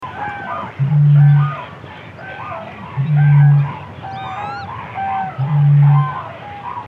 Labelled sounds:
Eurasian Bittern (Botaurus stellaris)
- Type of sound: song
- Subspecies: stellaris
- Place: Xianghai Nature Reserve area, Baicheng Shi, Jilin Sheng, China
- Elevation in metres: 170
- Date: 2016-05-24 17:00